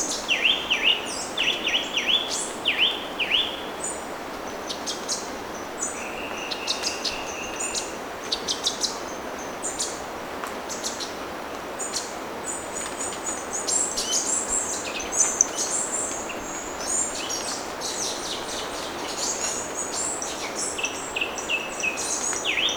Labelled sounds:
Ochre-breasted Tanager (Chlorothraupis stolzmanni)